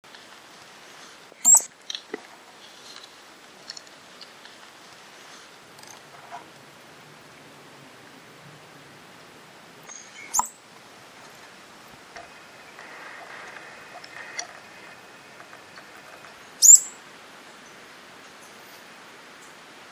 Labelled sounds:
Dusky-throated Hermit (Phaethornis squalidus)
- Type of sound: song
- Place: PE Intervales, Ribeirao Grande, São Paulo, Brazil
- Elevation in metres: 950
- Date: 2018-09-12 16:03